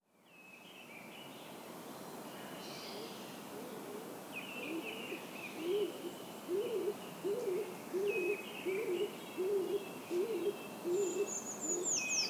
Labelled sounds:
Stock Dove (Columba oenas)
- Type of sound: song
- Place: Bludesch (near Schlins), Feldkirch District, Vorarlberg, Austria
- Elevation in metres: 550
- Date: 2024-03-11 10:30